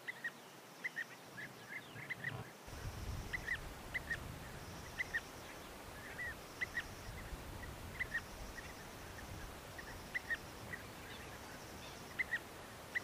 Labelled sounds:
European Bee-eater (Merops apiaster)